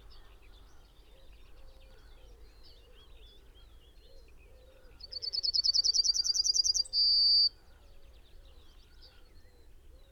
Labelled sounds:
Yellowhammer (Emberiza citrinella)
- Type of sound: song